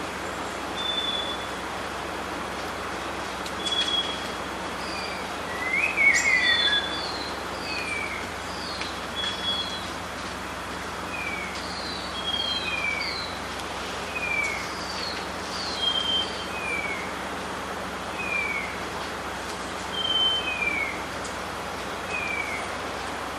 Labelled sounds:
Slate-colored Grosbeak (Saltator grossus)
- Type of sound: song